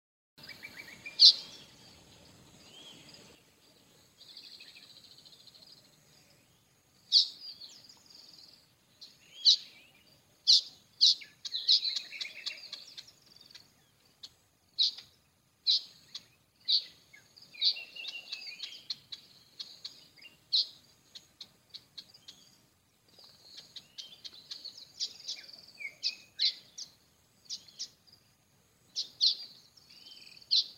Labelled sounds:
Rüppell's Weaver (Ploceus galbula)
- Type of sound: call
- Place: Ayn Tobruq, Dhofar Governorate, Oman
- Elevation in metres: 110
- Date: 2015-09-23 08:00
- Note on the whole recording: Calls from a male that was inspecting a freshly built nest. Same bird as XC284832